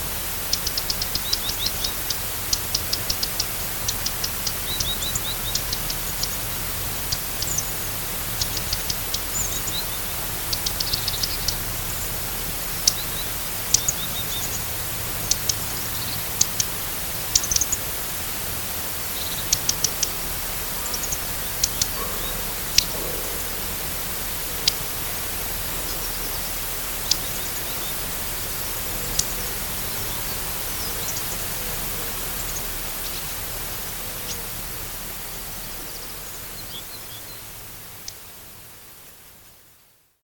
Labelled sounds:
Common Redstart (Phoenicurus phoenicurus)
- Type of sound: alarm call